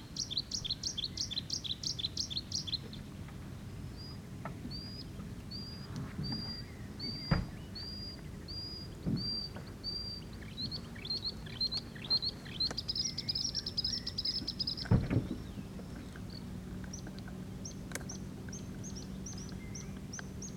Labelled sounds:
Bluethroat (Luscinia svecica)
- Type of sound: song